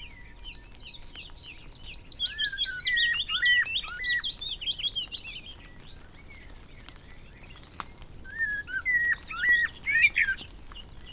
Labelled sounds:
Common Blackbird (Turdus merula)
- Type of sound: song